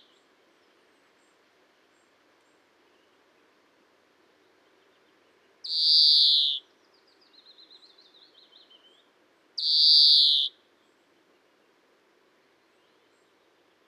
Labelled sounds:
European Greenfinch (Chloris chloris)
- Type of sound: song